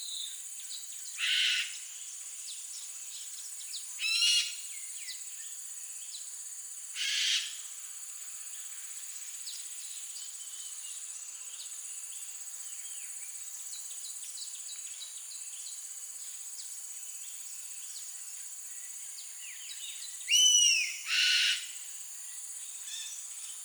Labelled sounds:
Crested Honey Buzzard (Pernis ptilorhynchus)
- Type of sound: call